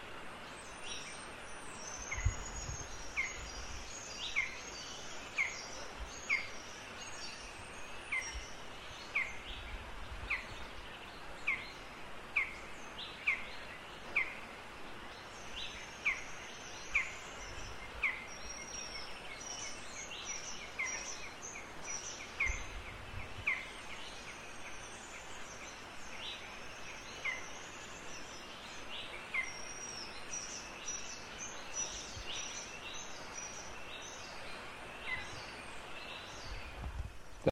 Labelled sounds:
Rufous-vented Tapaculo (Scytalopus femoralis)
- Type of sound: song